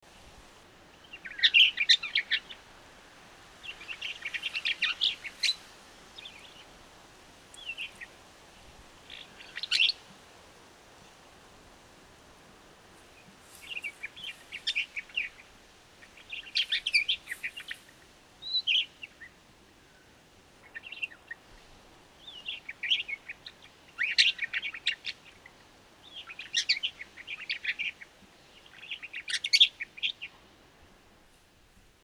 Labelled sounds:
Red-rumped Parrot (Psephotus haematonotus)
- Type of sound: call
- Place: Bourke, New South Wales, Australia
- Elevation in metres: 110
- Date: 2016-01-08 14:30
- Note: Calls from a pair of birds calling from inside a cavity in a large tree along a river